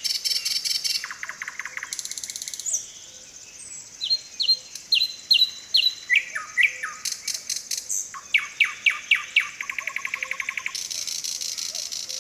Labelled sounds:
Thrush Nightingale (Luscinia luscinia)
- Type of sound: song